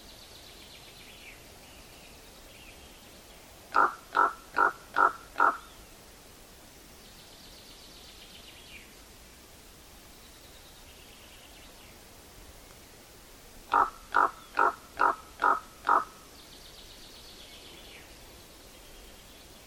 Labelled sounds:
Northern Raven (Corvus corax)
- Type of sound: call